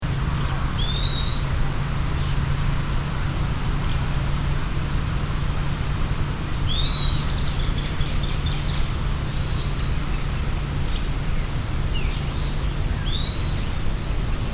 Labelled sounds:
Southern Beardless Tyrannulet (Camptostoma obsoletum)
- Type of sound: song
- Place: Bosque de Pómac, north of Chiclayo, Lambayeque, Peru
- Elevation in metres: 200
- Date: 2008-08-01 7:00
- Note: poor recording